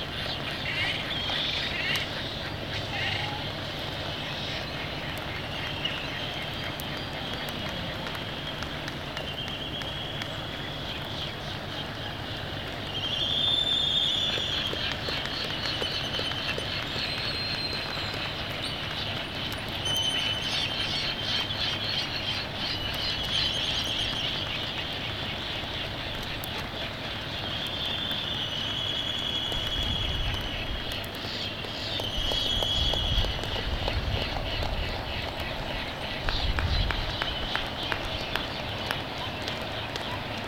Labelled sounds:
Laysan Albatross (Phoebastria immutabilis)